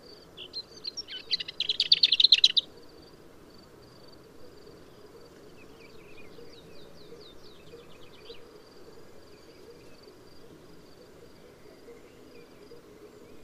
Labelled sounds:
Lesser Whitethroat (Sylvia curruca)